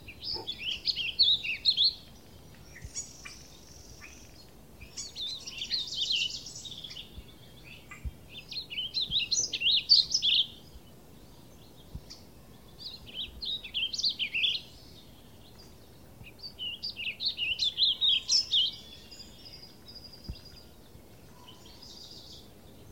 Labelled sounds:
Warbling Vireo (Vireo gilvus)
- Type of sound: song
- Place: Yolo Bypass Wildlife Area, Yolo County, CA, United States
- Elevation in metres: 0
- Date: 2020-05-21 07:00